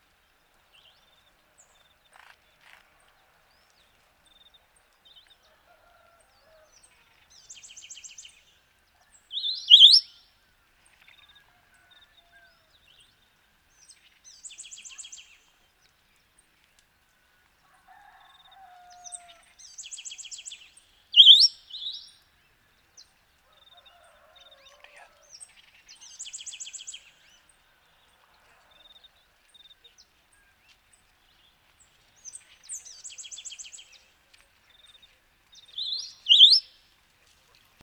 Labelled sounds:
Andean Tinamou (Nothoprocta pentlandii)
- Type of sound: song